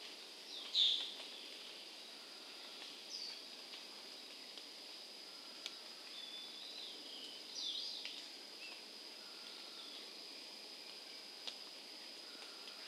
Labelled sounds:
Red-headed Manakin (Ceratopipra rubrocapilla)
- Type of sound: call